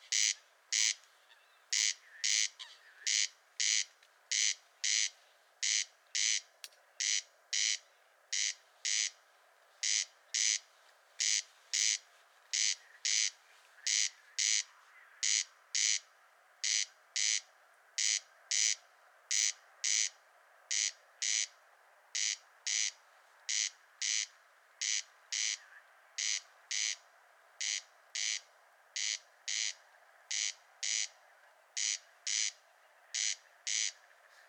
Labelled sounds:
Corn Crake (Crex crex)
- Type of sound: song